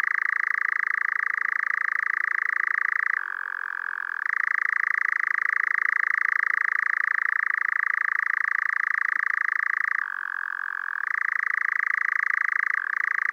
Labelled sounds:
European Nightjar (Caprimulgus europaeus)
- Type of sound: Song